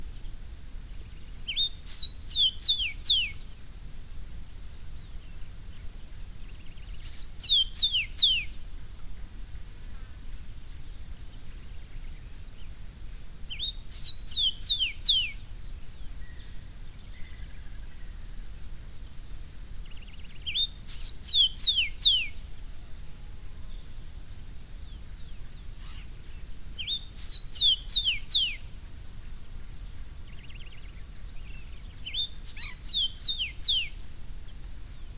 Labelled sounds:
Rufous-collared Sparrow (Zonotrichia capensis)